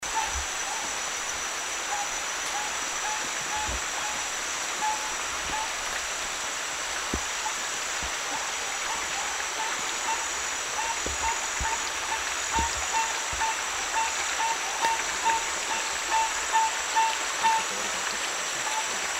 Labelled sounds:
Crested Guan (Penelope purpurascens)
- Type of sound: Call
- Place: Las Esquinas Rainforest Lodge, Puntarenas, Costa Rica
- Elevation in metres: 150
- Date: 2012-07-04
- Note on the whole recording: Above the waterfall at the top of the canopy